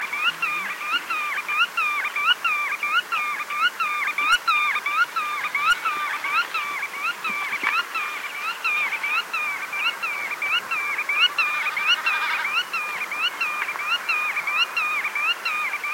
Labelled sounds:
Black-tailed Godwit (Limosa limosa)
- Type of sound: drumming, flight call
- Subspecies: islandica
- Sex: male
- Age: adult
- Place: Slettnes wetland, Karlsøy, Troms, Norway
- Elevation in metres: 20
- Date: 2019-05-19 06:00
- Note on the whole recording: Wetland area, F4 Telinga